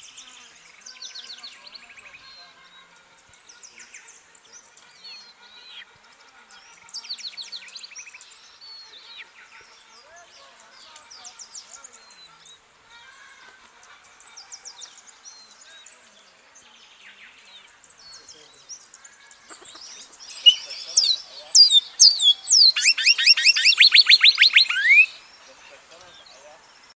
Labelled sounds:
Large-billed Seed Finch (Sporophila crassirostris)
- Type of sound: song